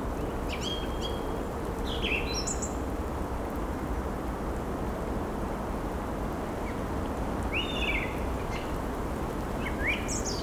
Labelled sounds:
Song Thrush (Turdus philomelos)